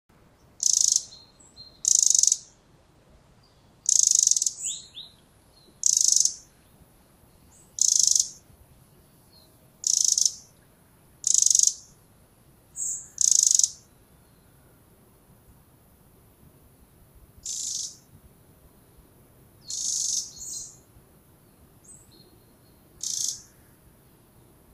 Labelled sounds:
Eurasian Wren (Troglodytes troglodytes)
- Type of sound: call
- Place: Oder-Spree (near Storkow (Mark)), Brandenburg, Germany
- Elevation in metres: 40
- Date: 2019-10-15 07:12